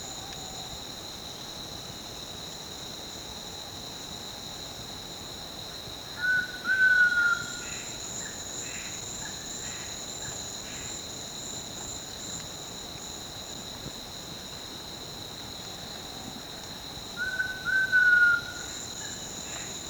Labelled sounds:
Ochre-striped Antpitta (Grallaria dignissima)
- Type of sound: song